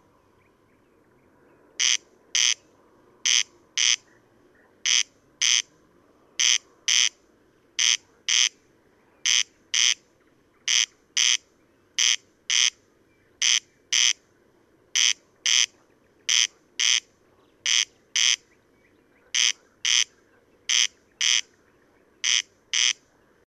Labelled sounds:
Corn Crake (Crex crex)
- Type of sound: song